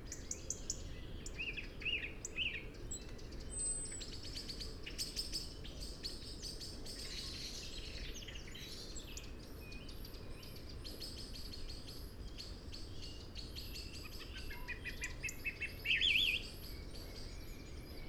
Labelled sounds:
Song Thrush (Turdus philomelos)
- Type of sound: song